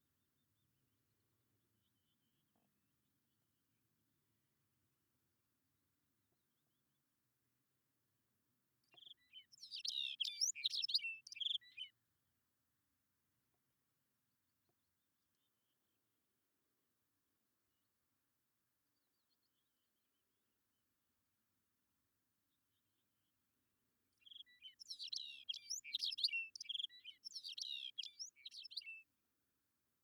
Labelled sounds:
Lapland Longspur (Calcarius lapponicus)
- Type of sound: song